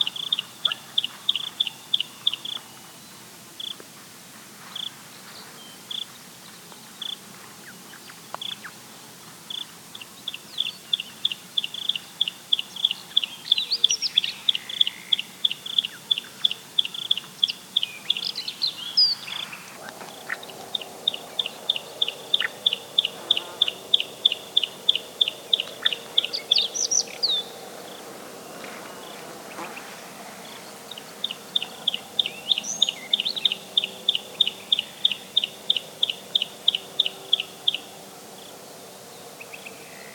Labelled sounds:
Neddicky (Cisticola fulvicapilla)
- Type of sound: song